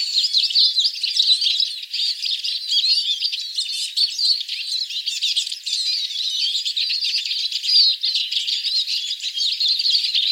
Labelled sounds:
Eurasian Siskin (Spinus spinus)
- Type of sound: song